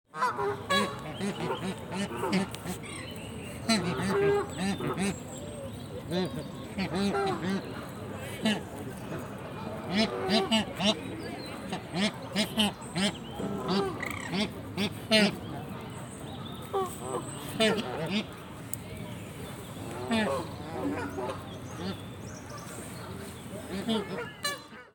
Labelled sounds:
Bar-headed Goose (Anser indicus)
- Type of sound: call, duet
- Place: Mérignac, Gironde, Nouvelle-Aquitaine, France
- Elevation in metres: 20
- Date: 2021-02-20 17:00